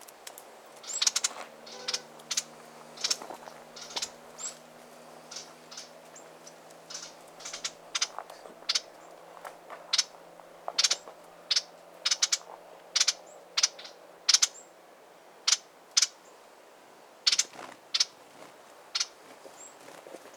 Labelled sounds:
Peruvian Wren (Cinnycerthia peruana)
- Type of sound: call